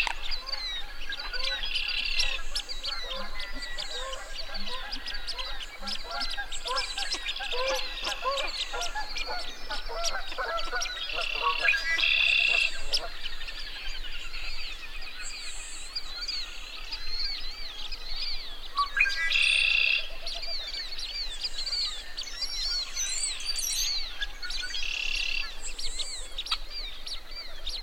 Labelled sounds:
Red-winged Blackbird (Agelaius phoeniceus)